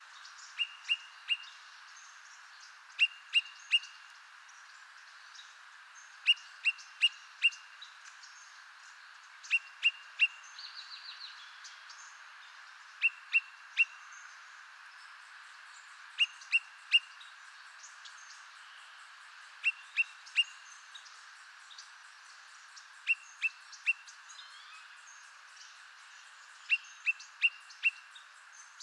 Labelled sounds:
Greater Pewee (Contopus pertinax)
- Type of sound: call
- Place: Coyoacán (near Ciudad de México), Ciudad de México, Mexico
- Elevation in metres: 2200
- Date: 2021-10-29 08:30